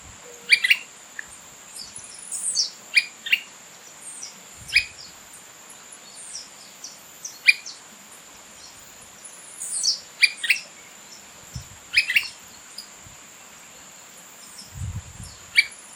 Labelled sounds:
Brown-crested Flycatcher (Myiarchus tyrannulus)
- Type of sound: call
- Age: adult
- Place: Taquaral de Goiás, Taquaral de Goiás, Goiás, Brazil
- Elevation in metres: 750
- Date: 2022-01-27 11:48